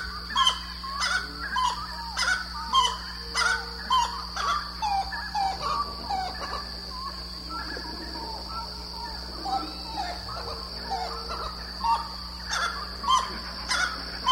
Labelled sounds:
Grey-cowled Wood Rail (Aramides cajaneus)
- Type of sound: song